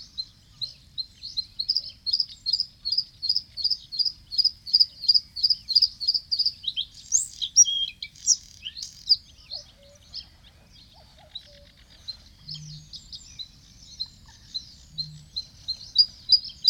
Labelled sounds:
Bluethroat (Luscinia svecica)
- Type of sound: song